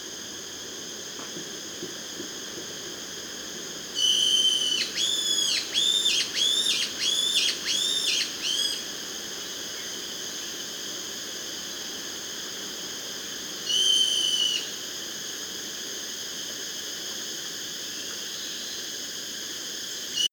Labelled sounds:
Brown-eared Bulbul (Hypsipetes amaurotis)
- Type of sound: call